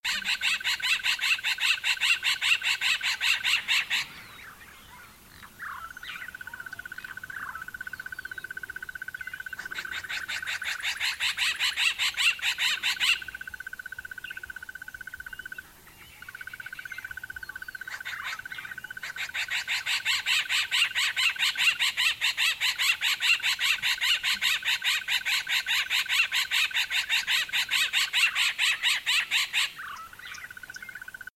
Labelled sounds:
Southern Pied Babbler (Turdoides bicolor)
- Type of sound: call
- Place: Zaagkuildrift road to Kgomo-Kgomo, Gauteng, South Africa
- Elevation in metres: 1000
- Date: 2015-12-13 05:30
- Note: Bird heard calling during the dawn chorus on a summer's day